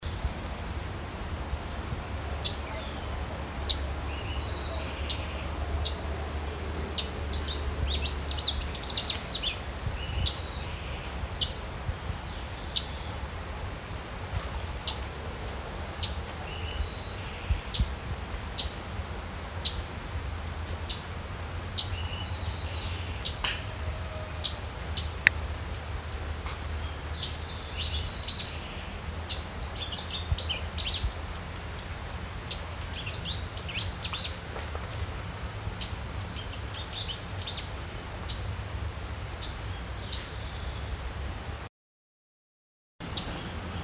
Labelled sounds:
Canada Warbler (Cardellina canadensis)
- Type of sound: call, song
- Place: Napo: Baeza, Ecuador
- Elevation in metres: 1900
- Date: 2012-03-26 08:30
- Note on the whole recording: Several birds were seen in this patch of humid forest